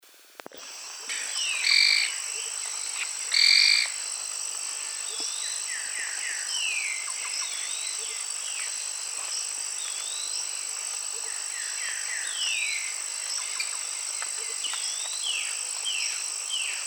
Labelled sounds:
Acre Tody-Tyrant (Hemitriccus cohnhafti)
- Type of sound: call, song? call
- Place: Portillo, S of Iberia, Madre de Dios, Peru
- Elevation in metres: 300
- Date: 2011-11-19 05:15
- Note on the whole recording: Response to playback from a bird in open dying Guadua with little overstory. Sitting about 4m up. Several vocalization types; the more rapid types were shortly after playback. This bird was collected (CORBIDI/LSU)